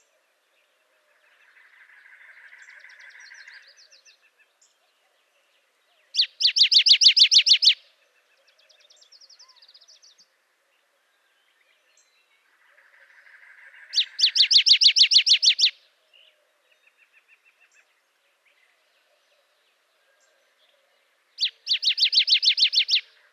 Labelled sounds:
Canyon Towhee (Melozone fusca)
- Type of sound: song